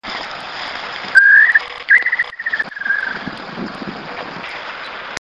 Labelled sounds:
Small-billed Tinamou (Crypturellus parvirostris)
- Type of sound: call
- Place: Bairro do Jaceguava, São Paulo, SP, Brazil
- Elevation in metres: 760